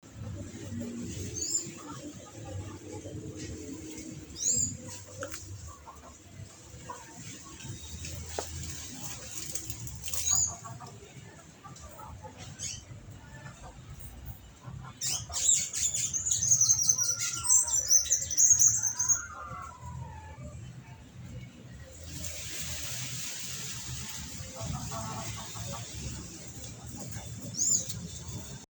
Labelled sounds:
Blue-grey Tanager (Thraupis episcopus)
- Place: Los Esteros (near Manta), Manta, Manabí, Ecuador
- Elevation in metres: 20
- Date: 2022-07-14 18:04